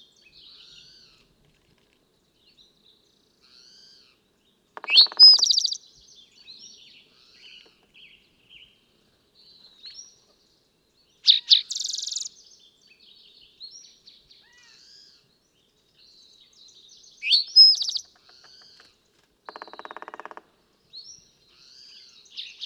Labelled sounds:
Spotted Towhee (Pipilo maculatus)
- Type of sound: song